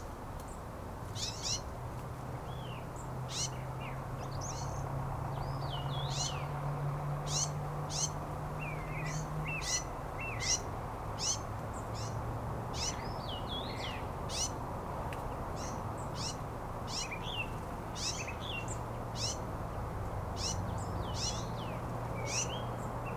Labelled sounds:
Lesser Whitethroat (Curruca curruca)